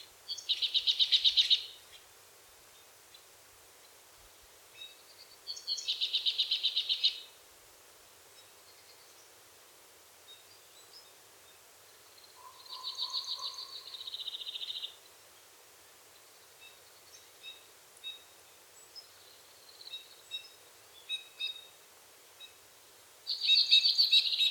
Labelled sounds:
Two-barred Crossbill (Loxia leucoptera)